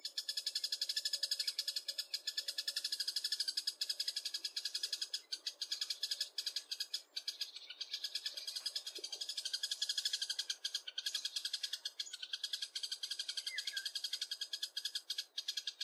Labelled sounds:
Eurasian Wryneck (Jynx torquilla)
- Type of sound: alarm call
- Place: Dahme-Spreewald (near Bestensee), Brandenburg, Germany
- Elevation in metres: 40
- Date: 2022-06-27 06:11